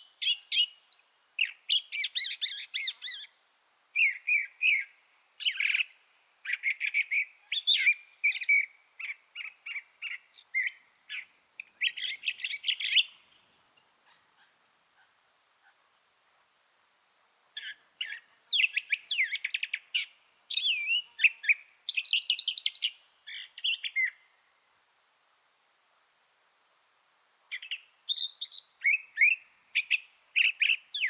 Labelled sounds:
Crissal Thrasher (Toxostoma crissale)
- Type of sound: song